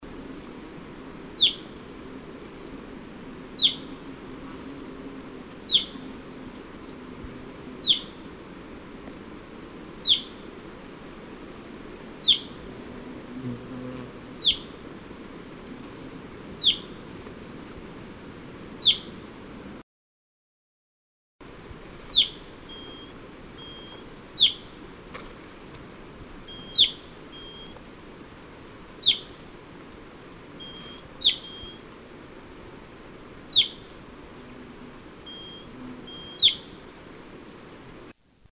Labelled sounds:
Slaty-crowned Antpitta (Grallaricula nana)
- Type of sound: call
- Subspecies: nana
- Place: Napo: pass of Cord. de los Guacamayos, Ecuador
- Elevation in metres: 2300
- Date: 1991-09-26